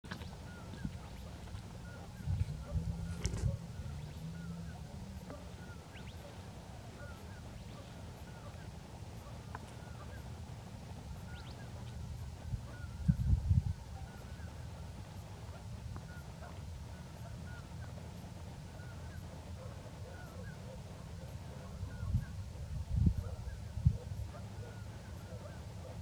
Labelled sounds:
Common Poorwill (Phalaenoptilus nuttallii)
- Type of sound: call
- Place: Saltillo, Coahuila de Zaragoza, Mexico
- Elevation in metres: 1800
- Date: 2017-02-05 07:00
- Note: Heard while walking but bird not seen